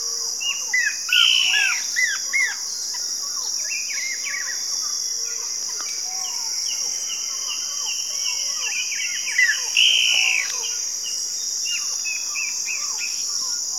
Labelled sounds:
Riparian Antbird (Cercomacroides fuscicauda)
- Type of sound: call, song
- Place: Ramal do Noca, Rio Branco, Acre, Brazil
- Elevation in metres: 200
- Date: 2018-07-31 07:30